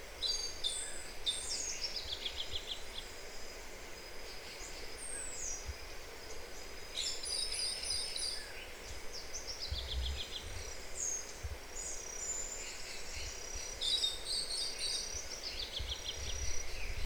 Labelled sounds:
Blacksmith Thrush (Turdus subalaris)
- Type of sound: song